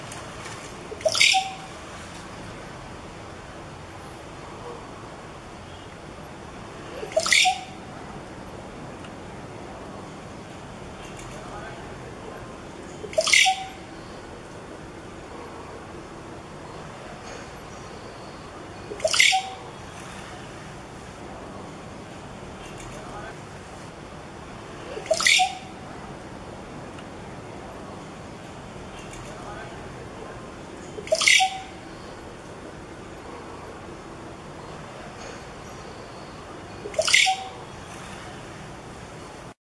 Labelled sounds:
Russet-backed Oropendola (Psarocolius angustifrons)
- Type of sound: song, voces humanas y golpes
- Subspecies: angustifrons
- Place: Leticia, Leticia, Amazonas, Colombia
- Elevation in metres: 80
- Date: 2019-09-27 15:00